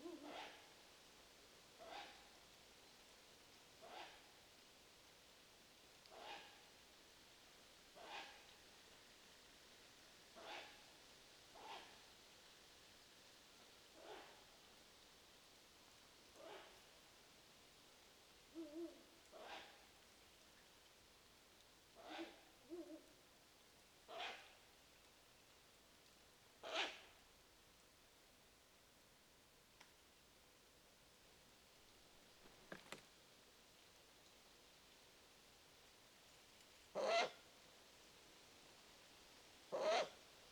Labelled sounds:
Ural Owl (Strix uralensis)